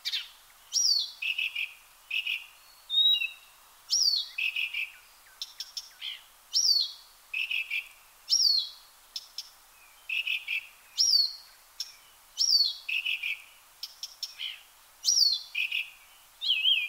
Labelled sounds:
Blyth's Reed Warbler (Acrocephalus dumetorum)